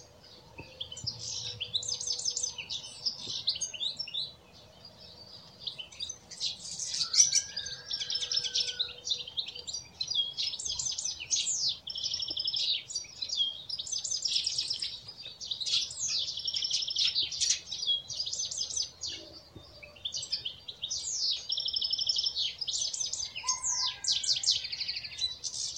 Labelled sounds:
European Goldfinch (Carduelis carduelis)
- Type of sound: song